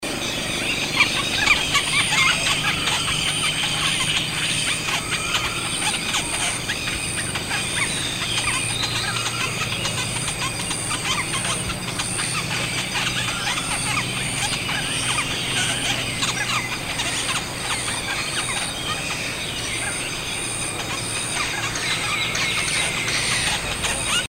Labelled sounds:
Streak-eared Bulbul (Pycnonotus conradi)
- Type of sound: song, subsong
- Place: Kaeng Krachan National Park Head Quarters, Phetchaburi, Thailand
- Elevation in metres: 100
- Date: 2012-01-26
- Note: bird sitting on water edge foliage